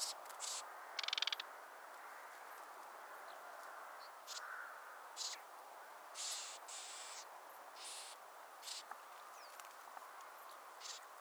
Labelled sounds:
Sedge Warbler (Acrocephalus schoenobaenus)